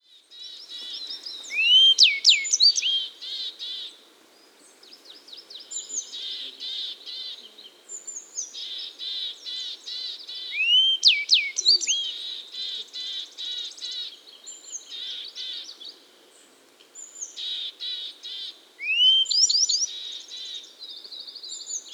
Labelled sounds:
Yellow-browed Bunting (Emberiza chrysophrys)
- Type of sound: song
- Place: Slyudyansky District, Irkutskaya oblast, Russian Federation
- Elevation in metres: 500
- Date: 2019-06-26 05:00